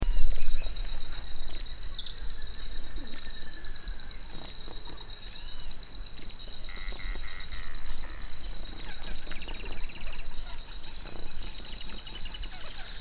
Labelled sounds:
White-barred Piculet (Picumnus cirratus)
- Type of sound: call
- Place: Reserva Ecológica de Guapi Açu (REGUA), RJ, Brazil
- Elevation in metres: 30
- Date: 2014-08-15 08:54
- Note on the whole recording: Chips, pecks, and chitter calls from pair of bird moving through short-stature canopy trees near wetland pond